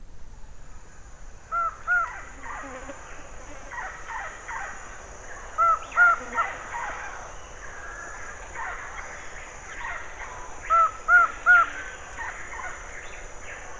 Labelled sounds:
White-shouldered Antshrike (Thamnophilus aethiops)
- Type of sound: song
- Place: Lower Rio Caura area, Bolivar, Venezuela
- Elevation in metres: 50
- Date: 1997-03-26 08:00
- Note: ID certainty 100%. (Archiv. tape 55 side A track 21 seq. A)